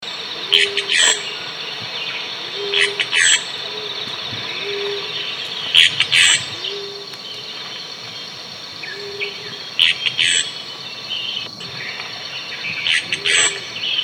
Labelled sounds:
Seram Bush Warbler (Locustella musculus)
- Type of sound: song
- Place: Seram: Trans Seram Highway, top of pass, Indonesia
- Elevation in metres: 1200
- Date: 2012-08-25 07:30
- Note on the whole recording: This taxon has a very different vocalisation to other taxa presently treated under Locustella castanea and probably represents a good species, endemic to the mountains of Seram